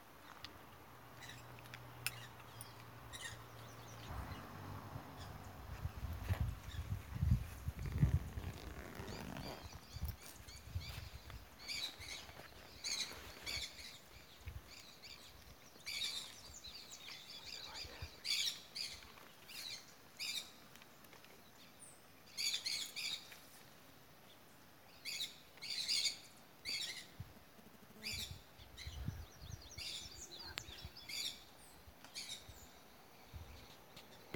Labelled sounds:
Maroon-tailed Parakeet (Pyrrhura melanura)
- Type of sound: call